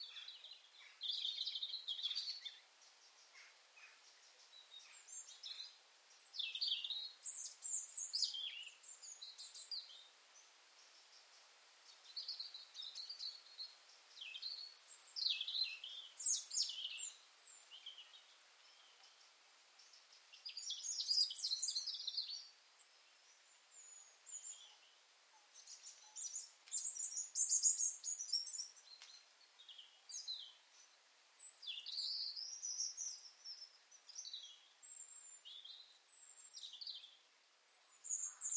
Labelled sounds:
European Robin (Erithacus rubecula)
- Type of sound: song